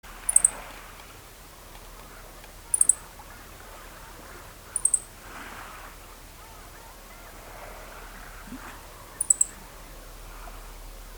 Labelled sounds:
Meadow Bunting (Emberiza cioides)
- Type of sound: call
- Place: Khasansky District, Primorsky Krai, Russian Federation
- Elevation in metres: 60
- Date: 2016-04-11 08:30